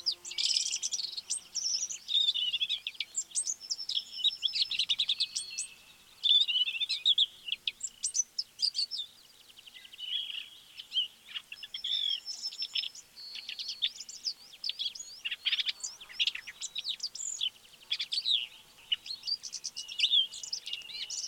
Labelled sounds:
Red-backed Shrike (Lanius collurio)